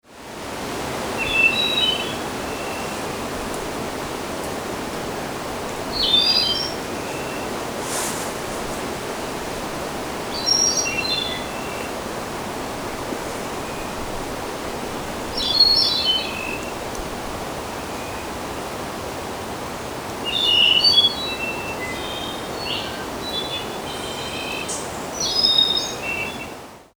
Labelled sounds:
Ruddy-capped Nightingale-Thrush (Catharus frantzii)
- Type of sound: song
- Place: Cusuco National Park, Honduras
- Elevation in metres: 1943
- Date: 2015-07-24 07:47